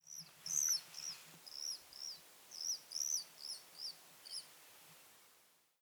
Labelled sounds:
Plain Swift (Apus unicolor)
- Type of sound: flight call
- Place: Comarca Centro (near Artenara), Las Palmas, Canarias, Spain
- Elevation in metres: 1200
- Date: 2016-04-15 19:00
- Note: ZOOM H2n ; High Pass Filter 3000Hz 6db